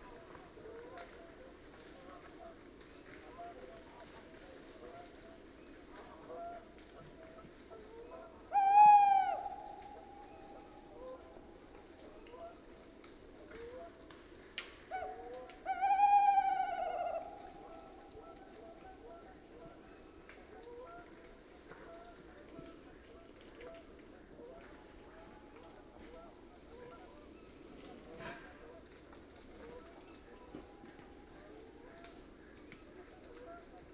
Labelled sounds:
Tawny Owl (Strix aluco)
- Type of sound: song